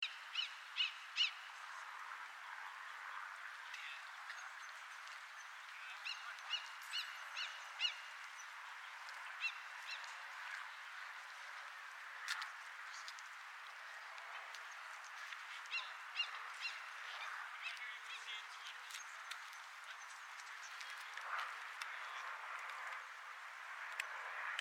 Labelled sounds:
Red-shouldered Hawk (Buteo lineatus)
- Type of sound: flight call
- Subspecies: elegans
- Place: Escondido, San Diego County, California, United States
- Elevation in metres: 120
- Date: 2016-02-18 14:40